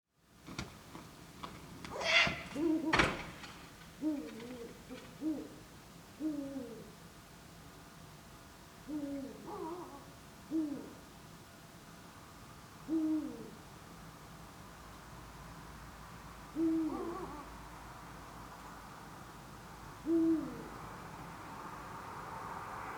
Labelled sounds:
Eurasian Eagle-Owl (Bubo bubo)
- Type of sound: call, song
- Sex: male
- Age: adult
- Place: Cordes-sur-Ciel, Tarn, Occitanie, France
- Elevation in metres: 280
- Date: 2022-11-29 21:35